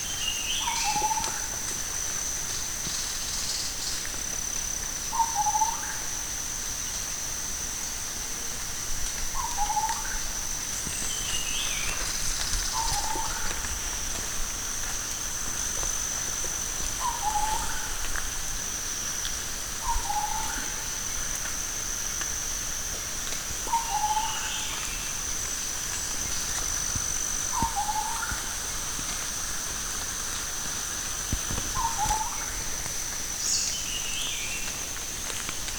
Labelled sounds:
Indian Scimitar Babbler (Pomatorhinus horsfieldii)
- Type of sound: call